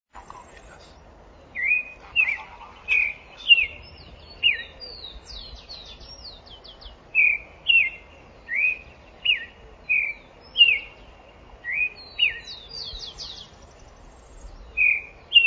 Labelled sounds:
Creamy-bellied Thrush (Turdus amaurochalinus)
- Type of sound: song
- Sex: male
- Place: Parque Nacional El Palmar, Colón, Entre Ríos, Argentina
- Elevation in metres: 30
- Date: 1984-10-23 08:00
- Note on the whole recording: Songs of one (presumably) territorial male. Open native woodland